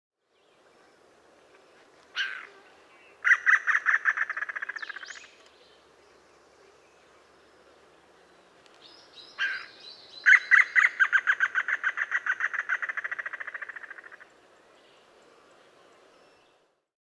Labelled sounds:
Spot-winged Falconet (Spiziapteryx circumcincta)
- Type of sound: call
- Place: North-east of Taco Pozo, Chaco, Argentina
- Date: 2013-10-23 09:00